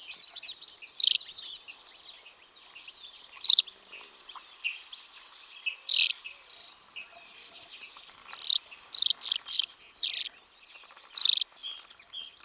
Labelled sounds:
Mediterranean Short-toed Lark (Alaudala rufescens)
- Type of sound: flight call
- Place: Campo de Belchite (near Codo), Zaragoza, Aragon, Spain
- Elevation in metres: 260
- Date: 2022-05-17 20:00